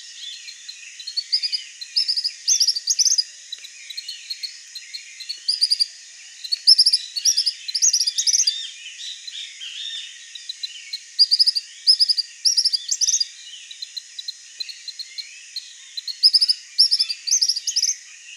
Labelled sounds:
Tropical Kingbird (Tyrannus melancholicus)
- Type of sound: dawn song